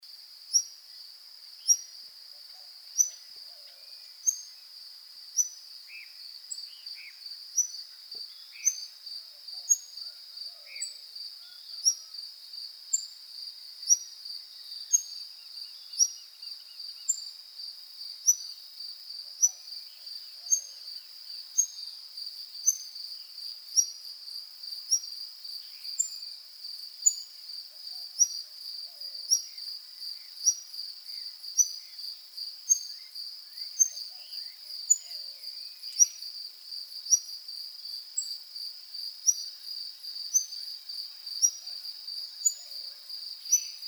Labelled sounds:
Blue-throated Mountaingem (Lampornis clemenciae)
- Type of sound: song
- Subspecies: bessophilus
- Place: Portal, Arizona, United States
- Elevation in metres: 1400
- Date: 2006-07-05 19:30